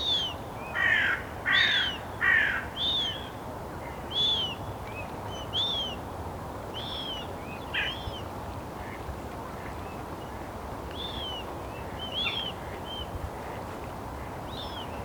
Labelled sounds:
Black-headed Gull (Chroicocephalus ridibundus)
- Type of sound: flight call